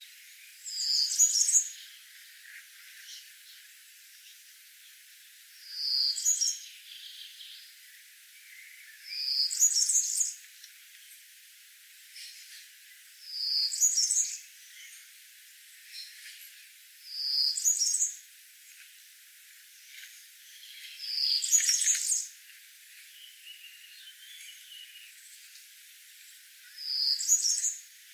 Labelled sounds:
European Serin (Serinus serinus)
- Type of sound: song
- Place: Panneland, Vogelenzang, Noord-Holland, Netherlands
- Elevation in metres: 20
- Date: 2012-05-18 13:45